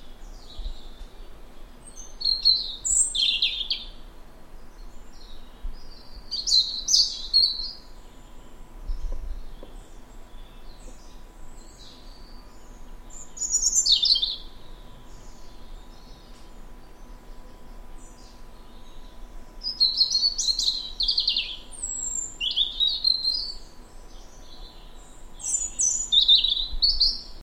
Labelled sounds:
European Robin (Erithacus rubecula)
- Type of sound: song